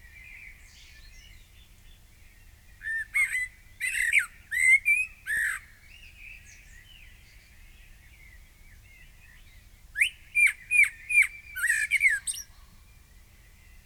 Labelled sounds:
Common Blackbird (Turdus merula)
- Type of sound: song